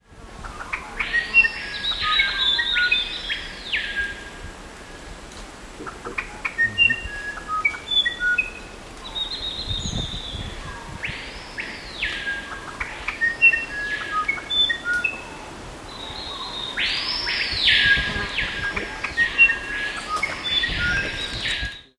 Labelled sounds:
Musician Wren (Cyphorhinus arada)
- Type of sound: song
- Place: Rio Grande forest reserve, Bolívar, Venezuela
- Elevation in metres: 160
- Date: 2015-02-22 00:00